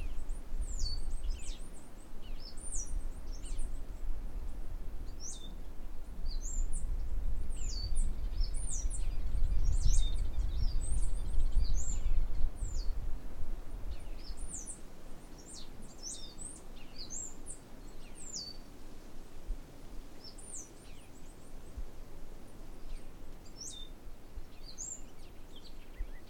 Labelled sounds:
Grey-browed Brushfinch (Arremon assimilis)